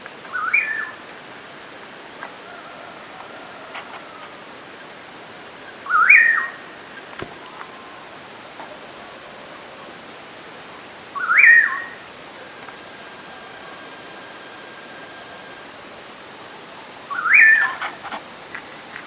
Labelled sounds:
Pauraque (Nyctidromus albicollis)
- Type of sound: song
- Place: Porto Franco, Maranhão Ecopousada Brasil, Brazil
- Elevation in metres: 280
- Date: 2019-07-14 5:40